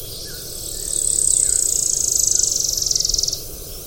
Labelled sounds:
Buff-barred Warbler (Phylloscopus pulcher)
- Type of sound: song
- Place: Gaodianzi, Rilong, Sichuan, China
- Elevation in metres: 3500
- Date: 2015-06-07 08:00